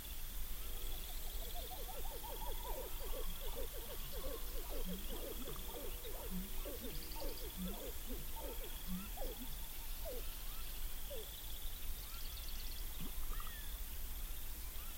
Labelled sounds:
Pied-billed Grebe (Podilymbus podiceps)
- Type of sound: call, song
- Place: Invermay No. 305 (near Invermay), Division No. 9, Saskatchewan, Canada
- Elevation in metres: 550
- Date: 2014-06-13 03:00